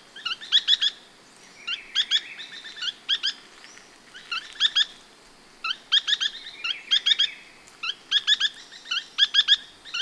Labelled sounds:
Spix's Spinetail (Synallaxis spixi)
- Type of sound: canto